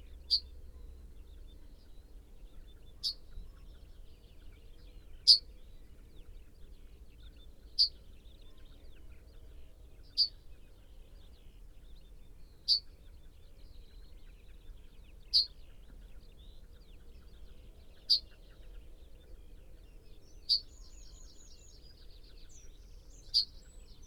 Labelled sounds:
Yellowhammer (Emberiza citrinella)
- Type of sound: call